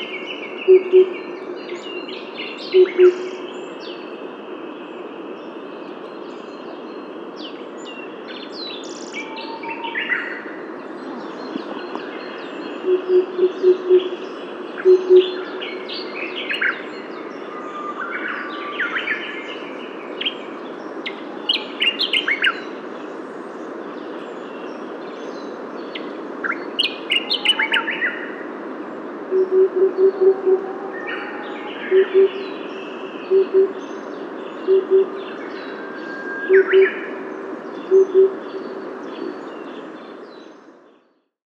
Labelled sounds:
Oriental Cuckoo (Cuculus optatus)
- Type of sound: song